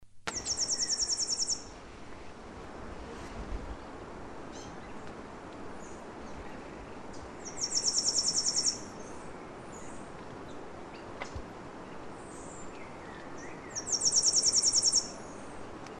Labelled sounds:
Temminck's Seedeater (Sporophila falcirostris)
- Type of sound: call
- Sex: male
- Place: Reserva Ecológica de Guapiaçu, RJ, Brazil
- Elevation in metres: 800
- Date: 2006-08-31 10:00